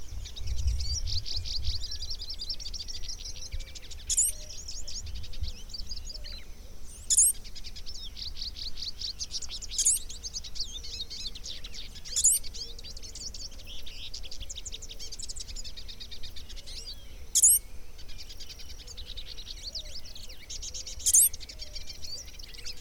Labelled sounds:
Swallow Tanager (Tersina viridis)
- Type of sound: song